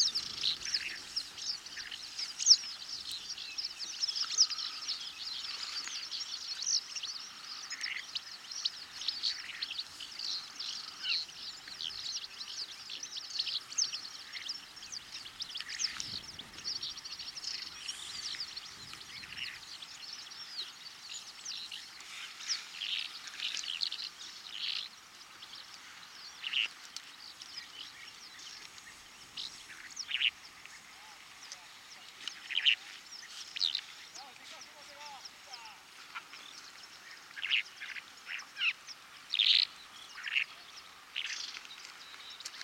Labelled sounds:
Calandra Lark (Melanocorypha calandra)
- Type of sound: flight call